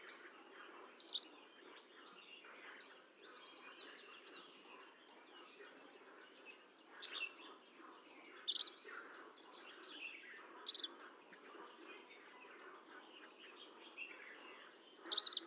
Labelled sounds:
Two-barred Warbler (Phylloscopus plumbeitarsus)
- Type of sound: call, song
- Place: Pak Sha O, Sai Kung District, New Territories, Hong Kong, China
- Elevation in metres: 70
- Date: 2013-05-10 07:30
- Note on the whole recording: Evergreen broadleaf secondary forest. Normalised, 7dB NR, 12dB HP 1kHz